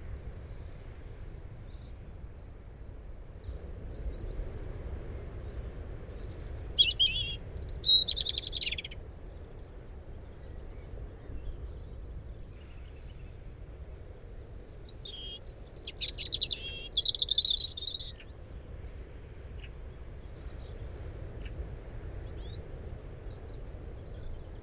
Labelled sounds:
European Robin (Erithacus rubecula)
- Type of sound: song